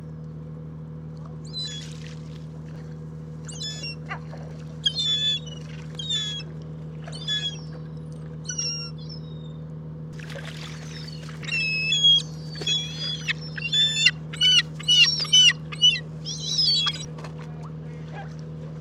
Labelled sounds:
Iceland Gull (Larus glaucoides)
- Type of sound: begging call
- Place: Dingle, Kerry, County Kerry, Ireland
- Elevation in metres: 20
- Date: 2022-04-10 12:00
- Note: Begging calls of a second calendar year (2CY) individual. Recorded in a busy harbour, with a trawler engine running in the background